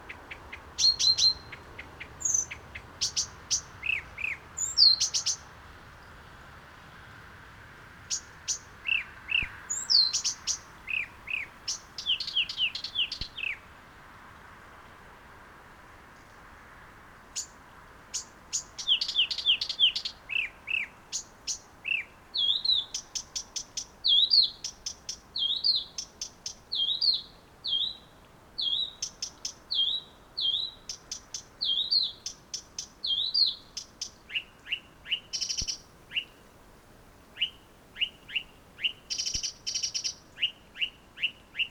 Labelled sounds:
Blyth's Reed Warbler (Acrocephalus dumetorum)
- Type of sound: song